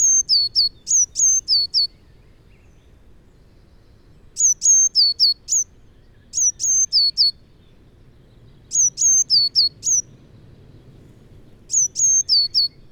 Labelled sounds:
Eurasian Blue Tit (Cyanistes caeruleus)
- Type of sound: song